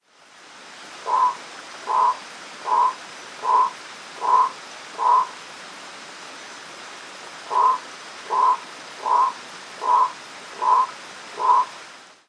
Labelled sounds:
Giant Gladiator Treefrog (Boana boans)
- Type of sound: advertisement call
- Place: Blanchisseuse, Tunapuna/Piarco Regional Corporation, Trinidad & Tobago
- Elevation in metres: 400
- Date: 2018-12-24 20:36